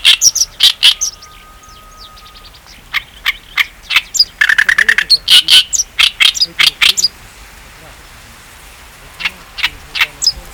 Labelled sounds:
Oriental Reed Warbler (Acrocephalus orientalis)
- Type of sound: song